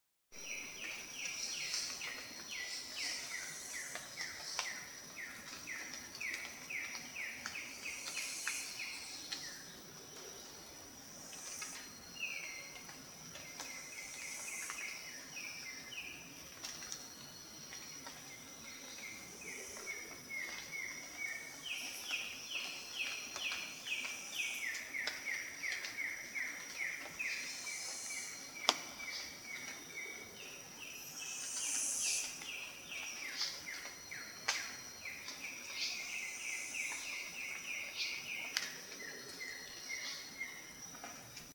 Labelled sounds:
Olive Tanager (Chlorothraupis frenata)
- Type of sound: song
- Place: Reserva Natural La Isla Escondida, Colombia
- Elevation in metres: 850
- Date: 2017-05-13 05:30
- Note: hábitat bosque poco interferido. las grabación fue modificada para ampliar el canto